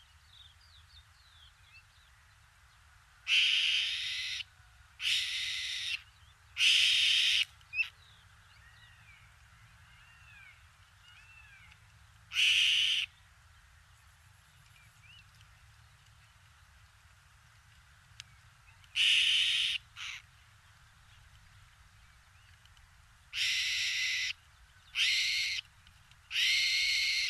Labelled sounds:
Black-winged Kite (Elanus caeruleus)